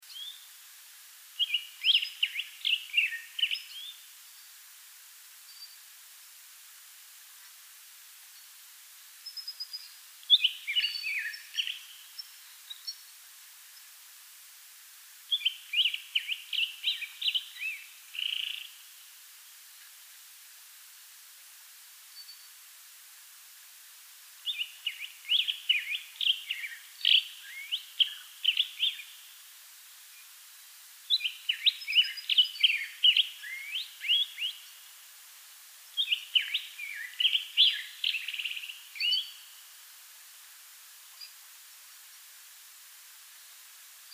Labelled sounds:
Black-headed Grosbeak (Pheucticus melanocephalus)
- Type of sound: song
- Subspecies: maculatus
- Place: Mike's Sky Rancho, Sierra San Pedro Martir, Baja California, Mexico
- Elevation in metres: 1200
- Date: 2021-05-18 16:44